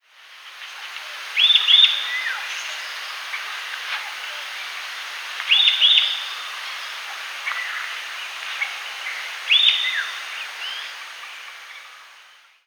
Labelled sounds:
Bar-bellied Cuckooshrike (Coracina striata)
- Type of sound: call
- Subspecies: striata
- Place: Hospital Road, Subic Bay Freeport Zone, Bataan, Central Luzon, Philippines
- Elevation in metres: 160
- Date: 2024-03-29 10:40